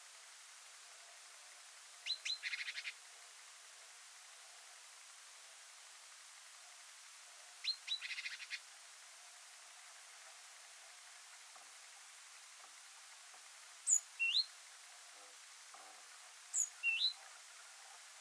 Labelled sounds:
Great Tit (Parus major)
- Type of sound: call